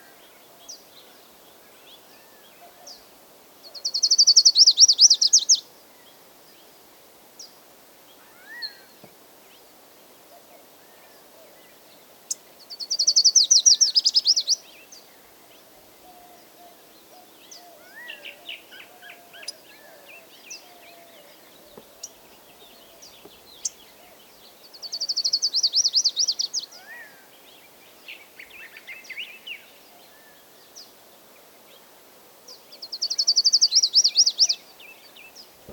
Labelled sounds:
Lucy's Warbler (Leiothlypis luciae)